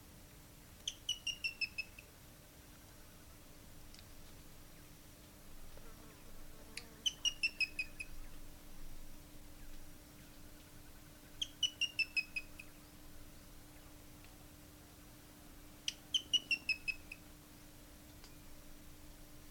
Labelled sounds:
Pearly-vented Tody-Tyrant (Hemitriccus margaritaceiventer)